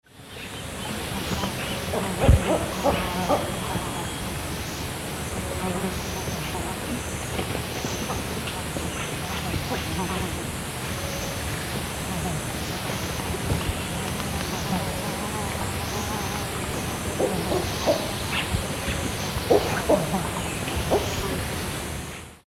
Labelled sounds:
Boat-billed Heron (Cochlearius cochlearius)
- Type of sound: call
- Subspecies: cochlearius
- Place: Orellana: Laguna Añangu ('Napo Wildlife Center'), s-bank Río Napo, Ecuador
- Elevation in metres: 230
- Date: 1995-12-12